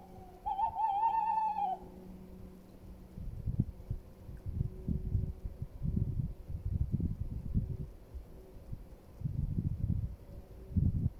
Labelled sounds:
Tawny Owl (Strix aluco)
- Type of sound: call